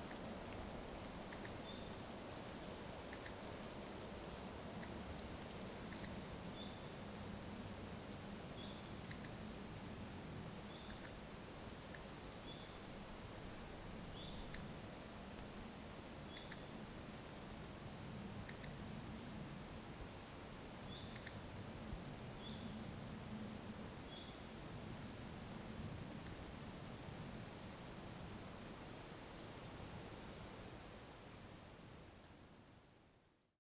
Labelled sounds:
Hawfinch (Coccothraustes coccothraustes)
- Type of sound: call